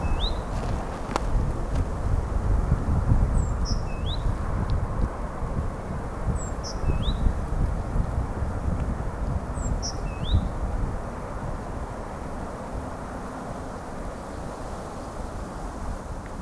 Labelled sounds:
Great Tit (Parus major)
- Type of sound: call